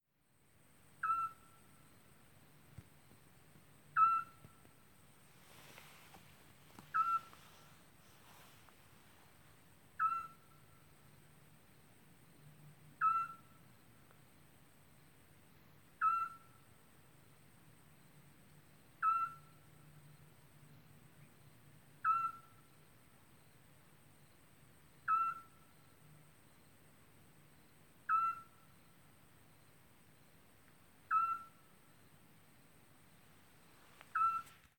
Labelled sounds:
Eurasian Scops Owl (Otus scops)
- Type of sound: song
- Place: Piani di Pra', Genova, Liguria, Italy
- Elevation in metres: 300
- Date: 2017-06-01 22:30